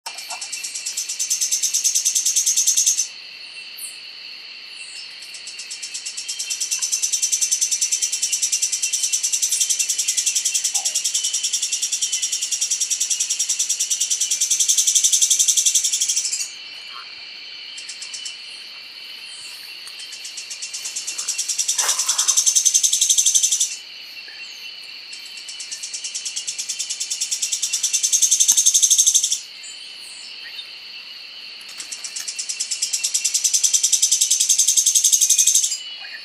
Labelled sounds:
Sharp-tailed Streamcreeper (Lochmias nematura)
- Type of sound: song
- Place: Silvânia, Goiás, Brazil
- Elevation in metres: 950
- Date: 2018-10-14 8:53